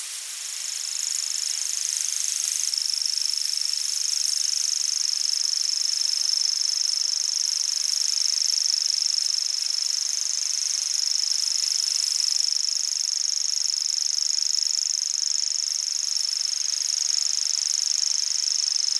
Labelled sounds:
Common Grasshopper Warbler (Locustella naevia)
- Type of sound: song
- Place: Penmarch, Finistère, Bretagne, France
- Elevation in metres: 0
- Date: 2020-07-04 23:00
- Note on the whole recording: 26 stridulations per second